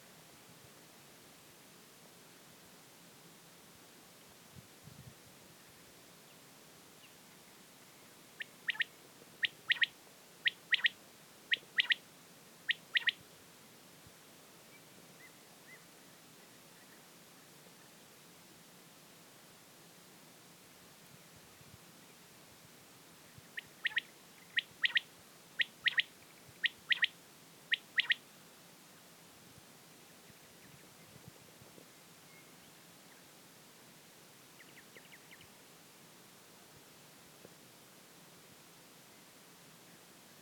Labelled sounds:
Common Quail (Coturnix coturnix)
- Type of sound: song
- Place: Glimminge, Simrishamn Municipality, Skåne län, Sweden
- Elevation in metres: 30
- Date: 2020-06-09 01:42